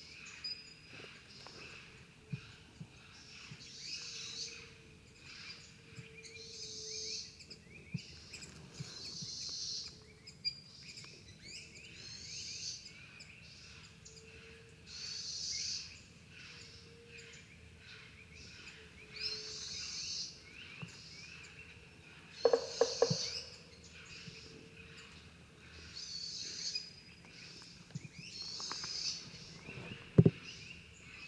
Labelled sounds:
Pale-billed Woodpecker (Campephilus guatemalensis)
- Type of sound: drumming